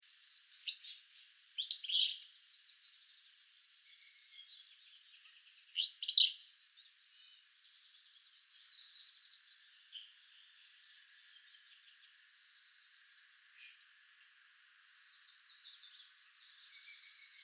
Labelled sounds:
Willow Flycatcher (Empidonax traillii)
- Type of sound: song
- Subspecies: extimus
- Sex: male
- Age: adult
- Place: Duncan Birding Trail, Greenlee County, Arizona, United States
- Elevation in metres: 1100
- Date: 2020-05-26 11:38
- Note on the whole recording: not seen; singing from 3-5 m up inside dense riparian thicket primarily of tamarisks; better after 4:36 (briefly) and 7:00; near highway bridge, so traffic; interesting for insertion of a sharp zik, e.g., after 4:37, well spaced from the other phrases, perhaps replacing the more usual burry phrase